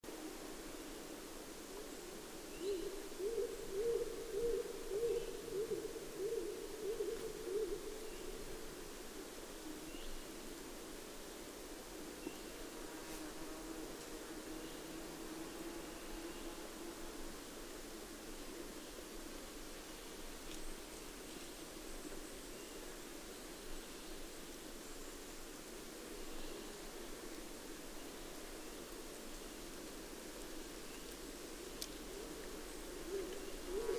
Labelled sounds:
Stock Dove (Columba oenas)
- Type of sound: song
- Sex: male
- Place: Leoncin, Poland
- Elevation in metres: 70
- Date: 2014-07-18 13:00
- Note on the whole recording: "one tone" song directed probably to the female in the presence of counterparts, much quiet from the usual